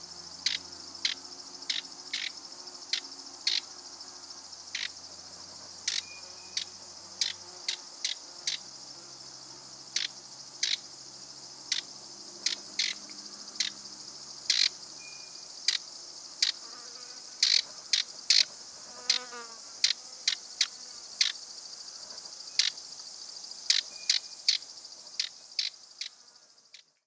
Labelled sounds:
Sunda Bush Warbler (Horornis vulcanius)
- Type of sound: call